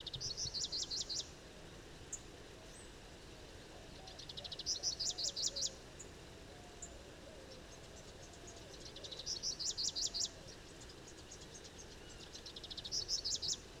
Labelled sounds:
Rufous-capped Warbler (Basileuterus rufifrons)
- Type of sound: song
- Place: San Pablo Etla, San Pablo Etla, Oaxaca, Mexico
- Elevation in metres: 1700
- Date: 2021-07-11 08:00